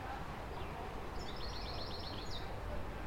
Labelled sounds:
European Goldfinch (Carduelis carduelis)
- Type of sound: call, subsong
- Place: Baix Camp (near Cambrils), Tarragona, Catalunya, Spain
- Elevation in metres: 0
- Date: 2020-06-11 11:30